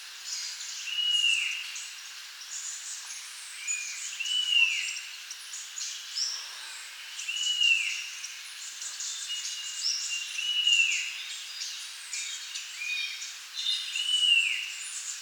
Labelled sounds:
Chestnut-sided Shrike-Vireo (Vireolanius melitophrys)
- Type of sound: song
- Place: track to peak nr Quetzal camp, El Triunfo, Mexico
- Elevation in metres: 2300
- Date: 2022-03-23 06:30